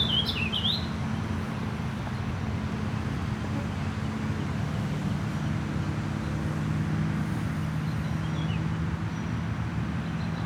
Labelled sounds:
Warbling Vireo (Vireo gilvus)